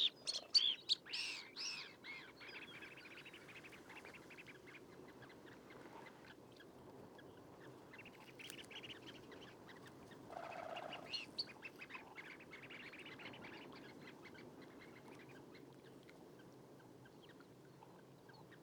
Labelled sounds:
Red Phalarope (Phalaropus fulicarius)
- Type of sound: song